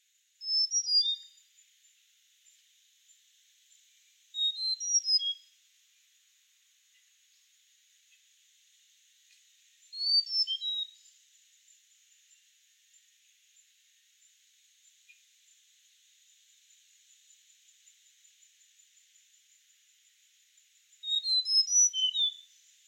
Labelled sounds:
Palawan Blue Flycatcher (Cyornis lemprieri)
- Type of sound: song
- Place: Forest near Sabang, Puerto Princesa, Palawan, MIMAROPA, Philippines
- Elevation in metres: 90
- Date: 2016-05-10 14:30